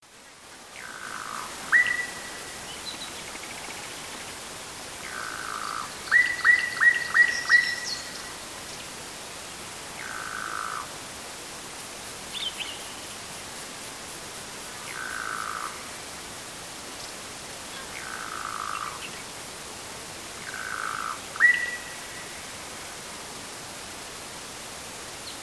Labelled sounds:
Bokmakierie (Telophorus zeylonus)
- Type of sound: song
- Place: Graaff-Reinet, Western District, Eastern Cape, South Africa
- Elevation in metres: 950
- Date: 2019-03-30 08:30